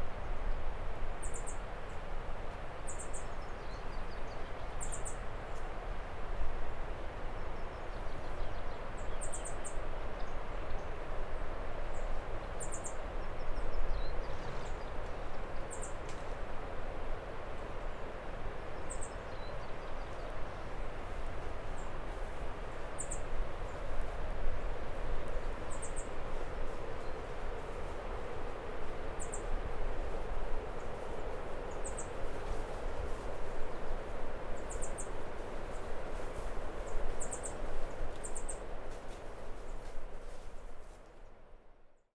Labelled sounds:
Rock Bunting (Emberiza cia)
- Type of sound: call